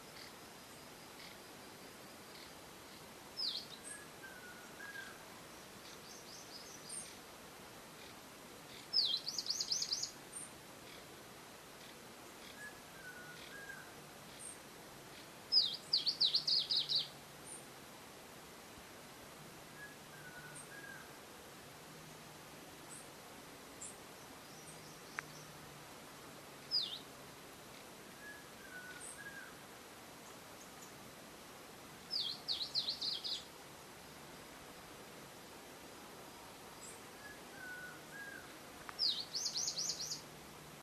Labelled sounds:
Yellow-breasted Brushfinch (Atlapetes latinuchus)
- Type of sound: song